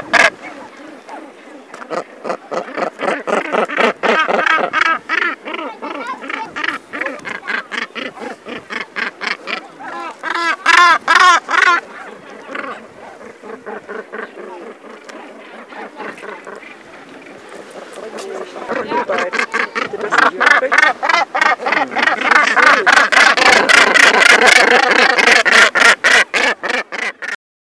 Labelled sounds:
Northern Gannet (Morus bassanus)
- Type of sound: call